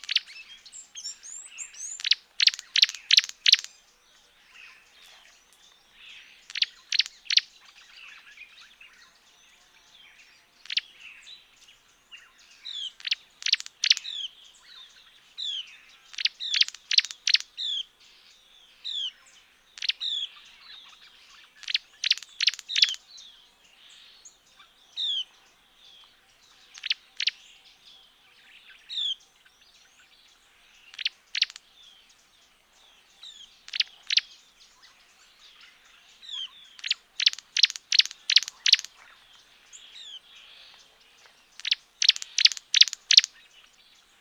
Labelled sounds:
Grey-backed Camaroptera (Camaroptera brevicaudata)
- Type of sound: song